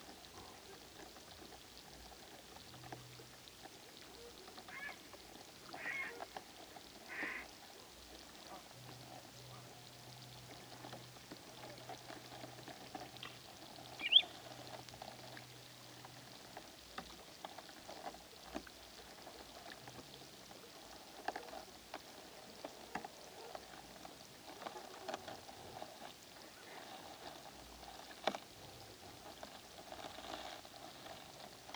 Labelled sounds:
Pacific Golden Plover (Pluvialis fulva)
- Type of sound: nocturnal flight call